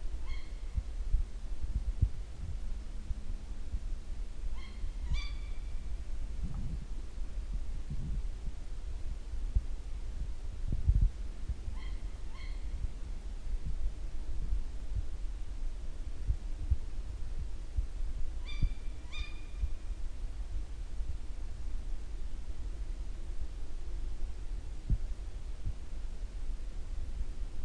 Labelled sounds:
Tawny Owl (Strix aluco)
- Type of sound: call